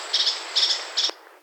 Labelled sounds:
Chestnut-backed Antbird (Poliocrania exsul)
- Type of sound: alarm call
- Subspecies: maculifer
- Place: Playa de Oro, Esmeraldas Province, Ecuador
- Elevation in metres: 160
- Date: 2001-04-10 00:00